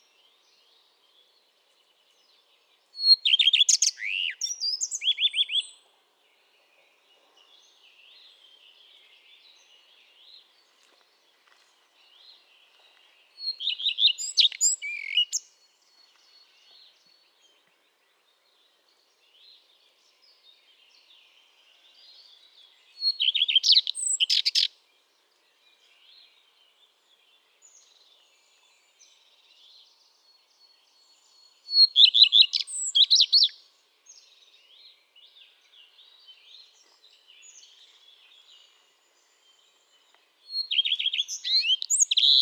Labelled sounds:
Common Redstart (Phoenicurus phoenicurus)
- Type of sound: song